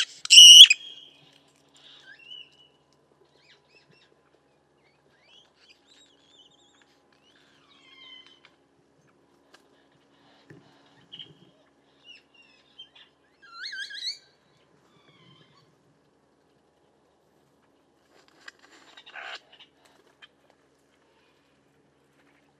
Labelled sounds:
Great-tailed Grackle (Quiscalus mexicanus)